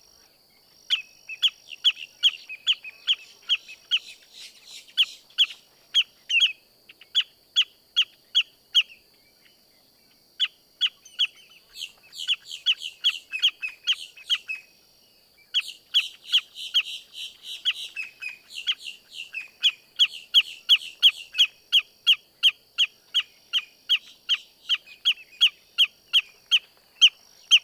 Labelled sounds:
Lesser Yellowlegs (Tringa flavipes)
- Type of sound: call